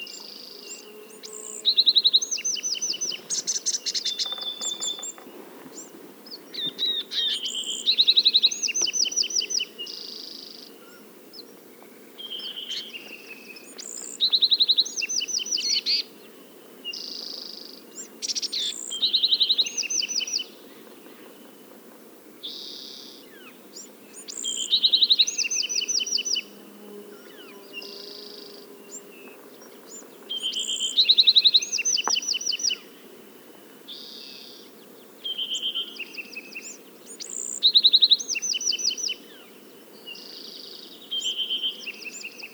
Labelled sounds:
Bewick's Wren (Thryomanes bewickii)
- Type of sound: song